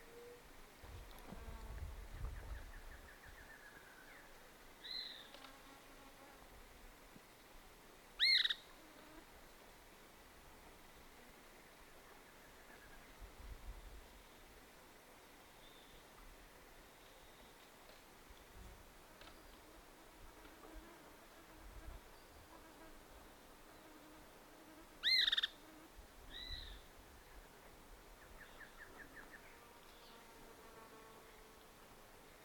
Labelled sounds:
Cliff Flycatcher (Hirundinea ferruginea)
- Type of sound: call